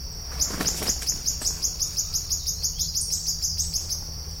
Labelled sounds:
Yellow-lored Tody-Flycatcher (Todirostrum poliocephalum)
- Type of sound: call
- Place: Poços de Caldas, Minas Gerais, Brazil
- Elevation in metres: 1100
- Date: 2014-02-25 08:00